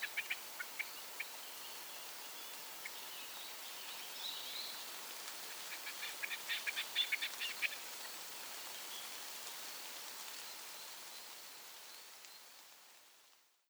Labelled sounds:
Rock Partridge (Alectoris graeca)